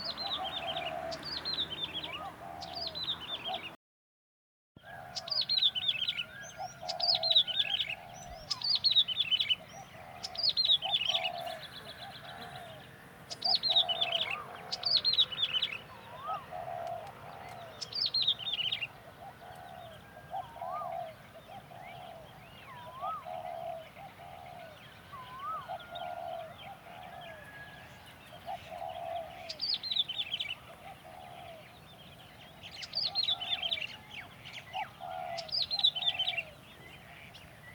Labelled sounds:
Yellow-bellied Prinia (Prinia flaviventris)
- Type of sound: song